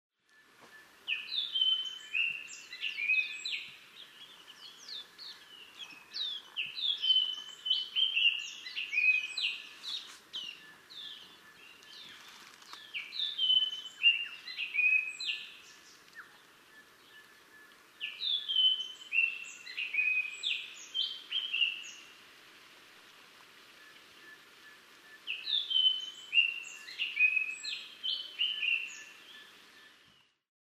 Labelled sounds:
Orange Ground Thrush (Geokichla gurneyi)
- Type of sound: song
- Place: Xumeni Forest, Kwazulu-Natal, South Africa
- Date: 2014-10-30 09:00